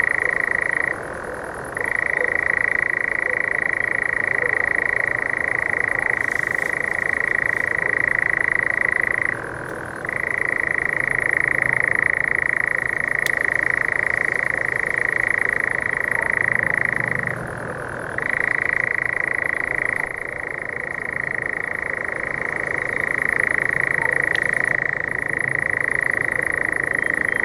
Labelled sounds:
European Nightjar (Caprimulgus europaeus)
- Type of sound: song